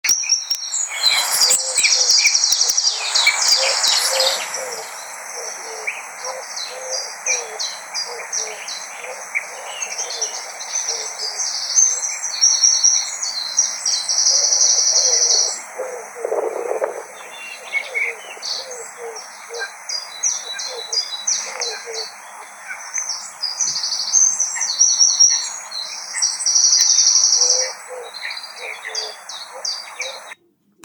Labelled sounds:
Eurasian Wren (Troglodytes troglodytes)
- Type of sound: song
- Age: adult
- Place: Brent Reservoir, Greater London, England, United Kingdom
- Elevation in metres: 40
- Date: 2021-04-05 10:30